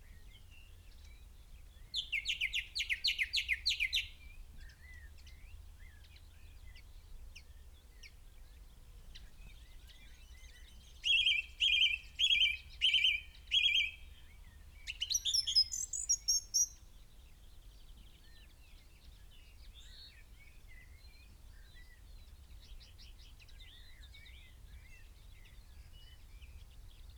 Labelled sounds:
Song Thrush (Turdus philomelos)
- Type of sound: song